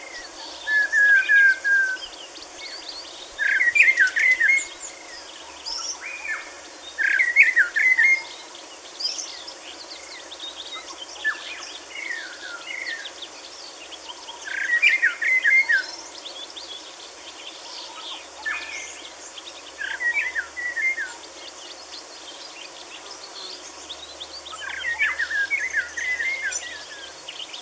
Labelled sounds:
Chorister Robin-Chat (Cossypha dichroa)
- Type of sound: song
- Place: Bathurst, Eastern Cape, South Africa
- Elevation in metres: 240
- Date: 2014-08-13 10:36